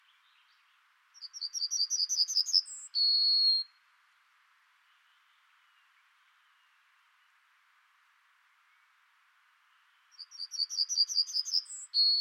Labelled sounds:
Yellowhammer (Emberiza citrinella)
- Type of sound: song
- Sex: male
- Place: Målselv, Troms, Norway
- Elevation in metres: 110
- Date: 2006-05-31 06:30